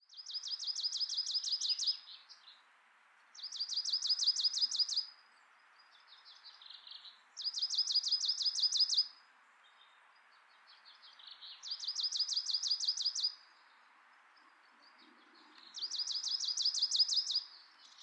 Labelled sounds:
Coal Tit (Periparus ater)
- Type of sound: song
- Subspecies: hibernicus
- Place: UCC main campus, Cork City, County Cork, Ireland
- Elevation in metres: 10
- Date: 2020-02-14 17:07